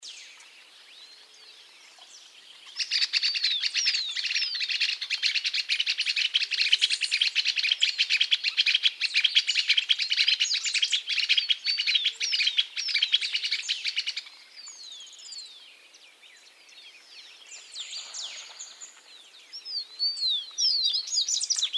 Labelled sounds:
Greater Wagtail-Tyrant (Stigmatura budytoides)
- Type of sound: song
- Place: Presa near Comarapa, Santa Cruz, Bolivia
- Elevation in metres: 1700
- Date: 2012-12-31 06:30
- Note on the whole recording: Natural duet from pair singing in relatively close proximity in crown of small trees in deciduous scrub-woodland near shore of reservoir. Edited to remove competing vocalizations